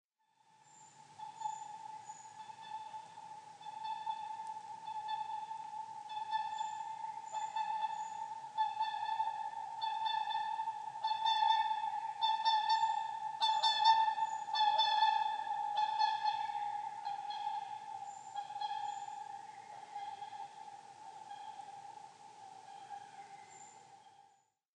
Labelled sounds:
Whooper Swan (Cygnus cygnus)
- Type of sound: call
- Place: Södra Flänningen, N of Östervåla, Uppland, Sweden
- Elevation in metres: 70
- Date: 2013-04-14 06:30
- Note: Flying bird. Probably one of the birds on XC135157